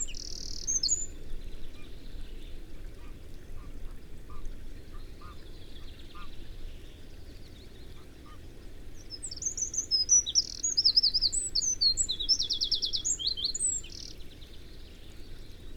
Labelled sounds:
Eurasian Wren (Troglodytes troglodytes)
- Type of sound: song